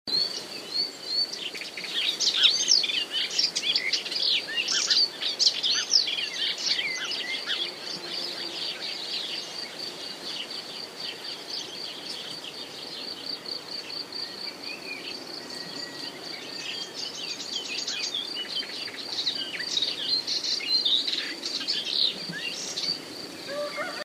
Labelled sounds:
Melodious Warbler (Hippolais polyglotta)
- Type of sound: song
- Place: Busalla, Città Metropolitana di Genova, Liguria, Italy
- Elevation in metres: 420
- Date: 2016-06-02 09:00